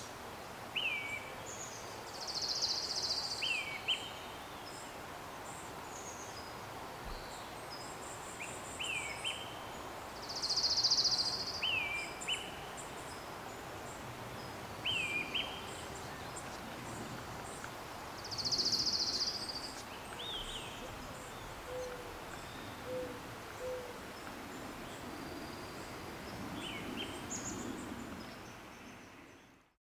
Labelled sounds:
Olive-sided Flycatcher (Contopus cooperi)
- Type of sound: call